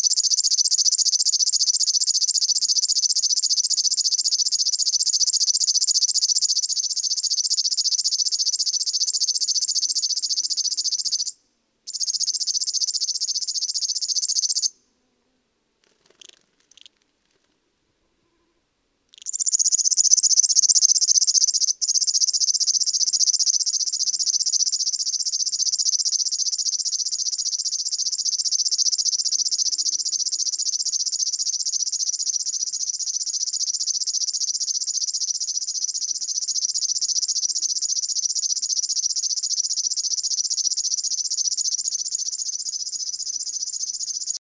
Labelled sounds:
River Warbler (Locustella fluviatilis)
- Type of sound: song